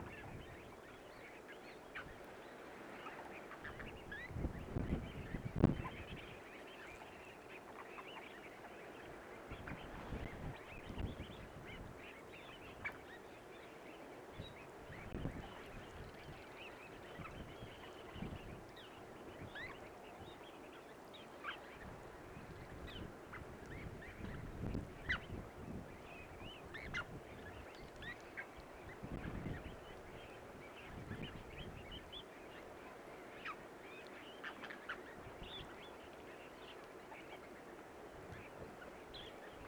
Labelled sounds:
Dunlin (Calidris alpina)